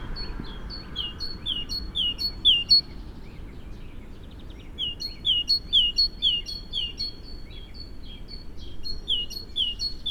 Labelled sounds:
Great Tit (Parus major)
- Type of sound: song
- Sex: male
- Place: Dervaig, Argyll and Bute, Scotland, United Kingdom
- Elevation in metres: 0
- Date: 2013-04-15 07:42
- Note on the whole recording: Great tit song ... not filtered ... parabolic ... very windy